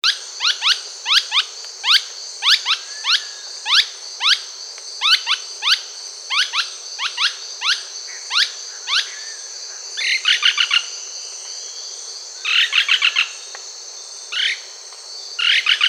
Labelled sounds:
Para Foliage-gleaner (Automolus paraensis)
- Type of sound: call, song
- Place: Machadinho d'Oeste, Rondônia, Brazil
- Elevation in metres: 90
- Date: 2014-02-09 07:00